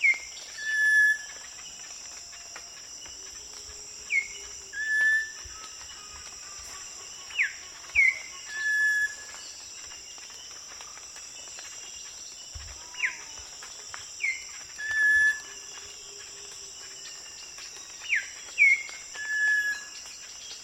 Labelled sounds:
Brown Illadopsis (Illadopsis fulvescens)
- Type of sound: song